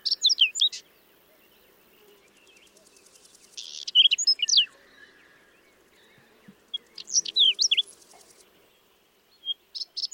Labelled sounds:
Whinchat (Saxicola rubetra)
- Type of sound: song